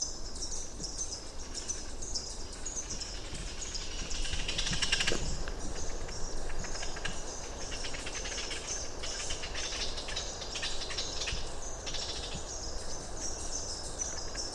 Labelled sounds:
Grey-barred Wren (Campylorhynchus megalopterus)
- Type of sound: call
- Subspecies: megalopterus
- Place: Volcan Nieve, Jalisco, Mexico
- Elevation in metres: 3000
- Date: 2017-01-08 10:30